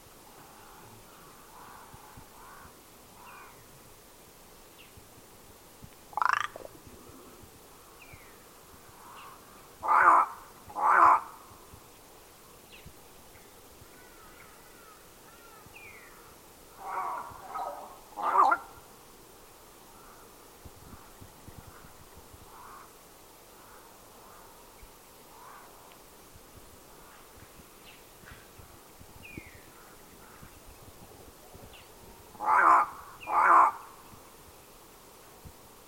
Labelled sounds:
Cape Crow (Corvus capensis)
- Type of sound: call